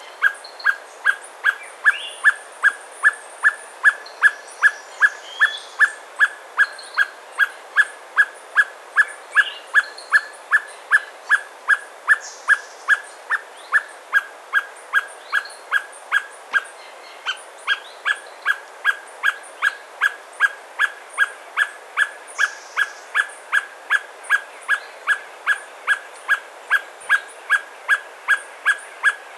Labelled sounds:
Blackish Tapaculo (Scytalopus latrans)
- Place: Ibagué, Tolima, Colombia
- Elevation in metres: 2600
- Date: 2020-07-23 08:00